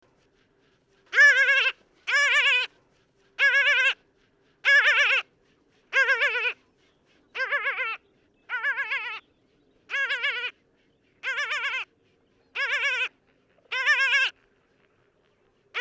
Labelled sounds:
Pomarine Jaeger (Stercorarius pomarinus)
- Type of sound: alarm call
- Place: Ikroavik Lake, Barrow, North Slope Borough, Alaska, United States
- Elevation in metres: 10
- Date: 2014-06-29 05:50
- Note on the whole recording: calls from one of a pair of birds near its nest in wet tundra. While giving these calls the bird was repeatedly diving at us and circling around to dive again. Some wing whoosh can be heard at the closest approach, typically within a meter of the mic